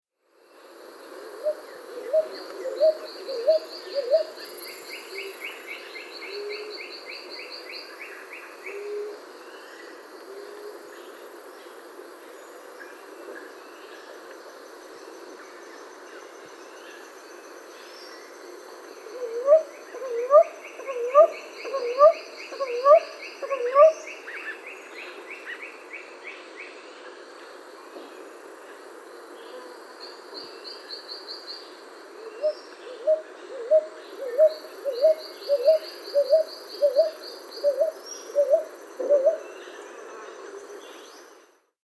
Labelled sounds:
Ruddy Ground Dove (Columbina talpacoti)
- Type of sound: song
- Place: Esquinas lodge, Piedras Blancas NP, Puntarenas, Costa Rica
- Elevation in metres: 100
- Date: 2010-03-21 11:15